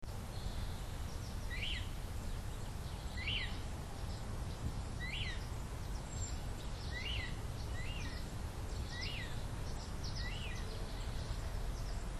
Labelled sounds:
Black-headed Grosbeak (Pheucticus melanocephalus)
- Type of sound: call
- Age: nestling
- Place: Swan Lake, Victoria, British Columbia, Canada
- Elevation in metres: 20
- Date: 2010-07-11 08:06